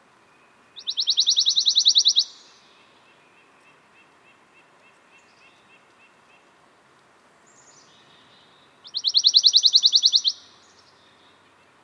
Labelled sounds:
Pine Warbler (Setophaga pinus)
- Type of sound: song